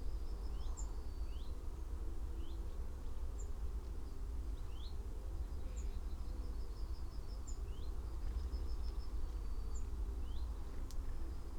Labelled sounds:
Common Chiffchaff (Phylloscopus collybita)